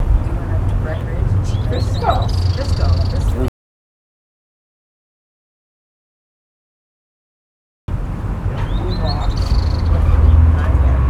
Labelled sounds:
Dark-bellied Cinclodes (Cinclodes patagonicus)
- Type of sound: song
- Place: San Carlos de Bariloche, Bariloche, Río Negro, Argentina
- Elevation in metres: 800
- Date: 2023-12-04 17:27